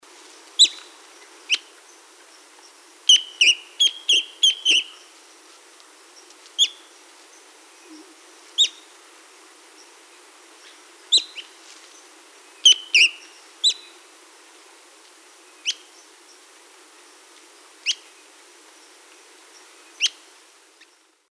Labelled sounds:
Ferruginous Antbird (Drymophila ferruginea)
- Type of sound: call, song
- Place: Boa Nova, BA - wet forest, Brazil
- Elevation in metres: 825
- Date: 1999-05-11 06:20
- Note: Humid forest with bamboo